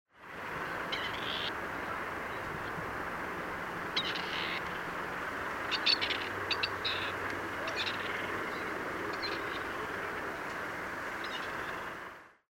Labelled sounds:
Grey Partridge (Perdix perdix)
- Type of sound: call, flight call
- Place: Oostende-Brugge International Airport (near Oostende), West-Vlaanderen, Vlaanderen, Belgium
- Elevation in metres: 0
- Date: 2020-11-10 09:00
- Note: Calls of several distant birds and group taking off